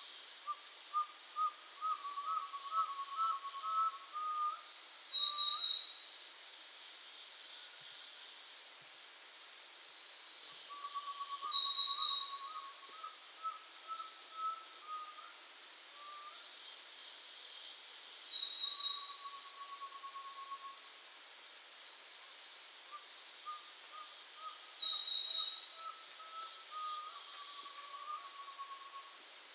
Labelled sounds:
Amazonian Pygmy Owl (Glaucidium hardyi)
- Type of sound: song